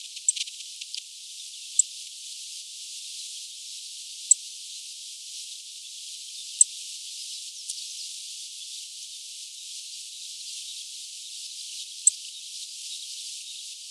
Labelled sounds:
Japanese Reed Bunting (Emberiza yessoensis)
- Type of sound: call
- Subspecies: yessoensis
- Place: Ukishima reedbeds, Ibaraki Prefecture, Japan
- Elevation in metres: 0
- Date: 2019-04-18 09:30
- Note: Hi-Pass/Lo-Pass applied